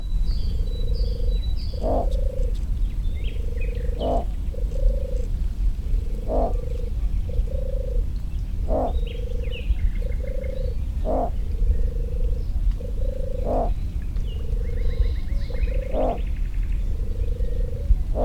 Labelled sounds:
Little Bittern (Ixobrychus minutus)
- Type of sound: song
- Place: Oasi Lancone di Gussola, Cremona, Italy
- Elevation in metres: 20
- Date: 2010-05-12 08:30